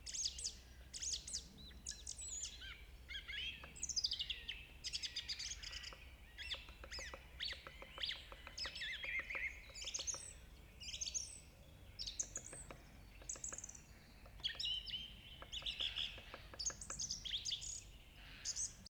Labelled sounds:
Song Thrush (Turdus philomelos)
- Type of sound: song